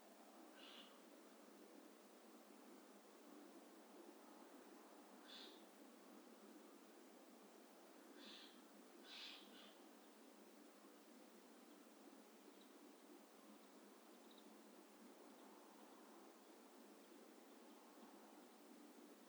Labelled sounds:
Eurasian Jay (Garrulus glandarius)
- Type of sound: call